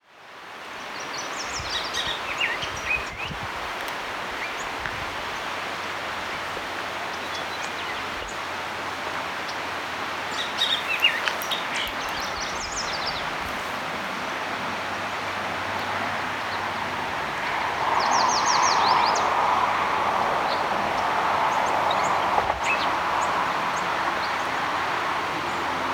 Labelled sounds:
Bullock's Oriole (Icterus bullockii)
- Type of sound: call, song
- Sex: male
- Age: adult
- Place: Old St Vrain Rd, Boulder Cty, CO, United States
- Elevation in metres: 1700
- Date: 2021-05-14 9:11
- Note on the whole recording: natural vocalization of a male in a cottonwood tree